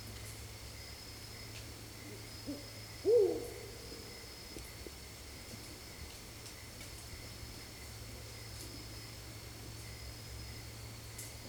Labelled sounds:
Black-banded Owl (Strix huhula)